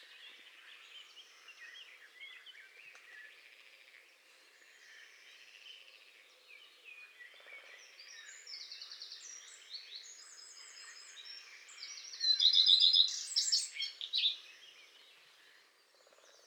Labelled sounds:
Common Redstart (Phoenicurus phoenicurus)
- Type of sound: song